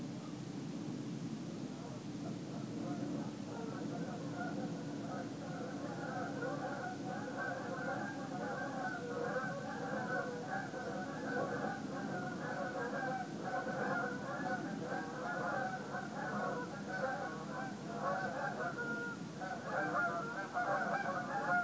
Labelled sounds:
Canada Goose (Branta canadensis)
- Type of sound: call, flight call, nocturnal flight call
- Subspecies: canadensis
- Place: Knott End-on-Sea, Fylde, Lancashire, England, United Kingdom
- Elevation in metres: 0
- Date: 2016-06-04 22:47